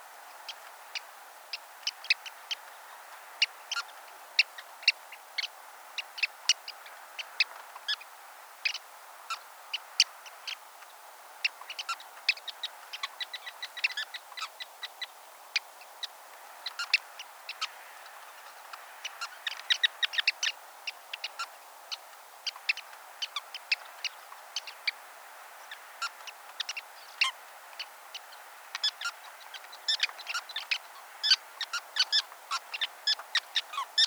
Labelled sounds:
Sociable Weaver (Philetairus socius)
- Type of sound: call